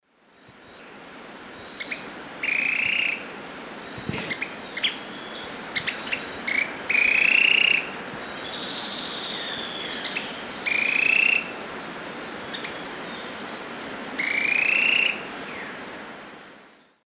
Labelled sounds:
Yellow Tyrannulet (Capsiempis flaveola)
- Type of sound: song
- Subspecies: cerula
- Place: Napo: km 35 Narupa-Loreto road, Ecuador
- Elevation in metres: 1080